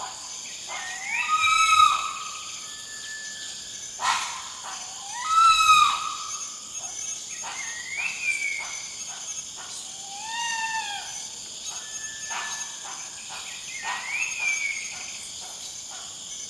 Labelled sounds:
Marail Guan (Penelope marail)
- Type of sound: call